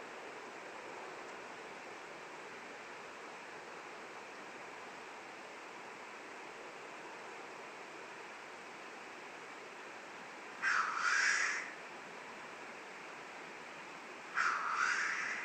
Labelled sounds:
Black Grouse (Lyrurus tetrix)
- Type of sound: song